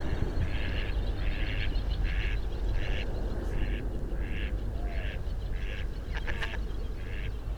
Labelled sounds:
Mexican Duck (Anas diazi)
- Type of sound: flight call
- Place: Presa del Bosque, Zitácuaro, Michoacán, Mexico
- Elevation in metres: 1700
- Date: 2019-02-13 18:30
- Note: wildtronics mono amplified Tascam Dr05 12 birds flying above the water